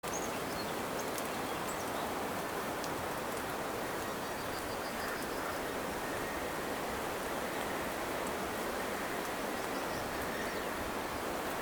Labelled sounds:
Eurasian Hobby (Falco subbuteo)
- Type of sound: call
- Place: Ponomarevka, Sharlyksky District, Orenburgskaya oblast, Russian Federation
- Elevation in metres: 150
- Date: 2014-05-19 16:00